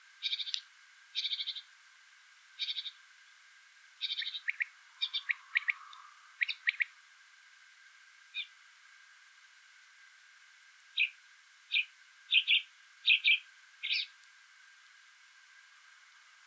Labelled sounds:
Marsh Warbler (Acrocephalus palustris)
- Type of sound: song